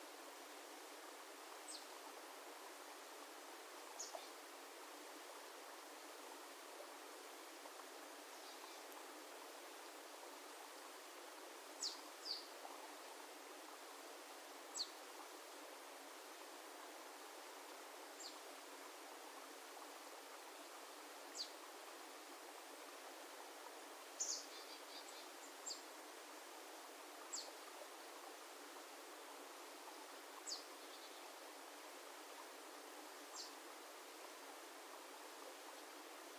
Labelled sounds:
Marsh Tit (Poecile palustris)
- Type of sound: call